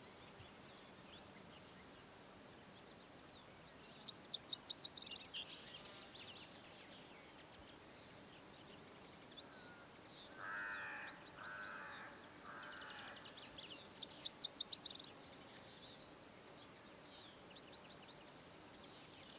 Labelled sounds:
Corn Bunting (Emberiza calandra)
- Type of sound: song